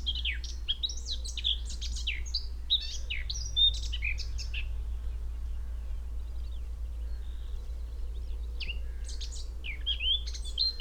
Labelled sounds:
Eurasian Blackcap (Sylvia atricapilla)
- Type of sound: song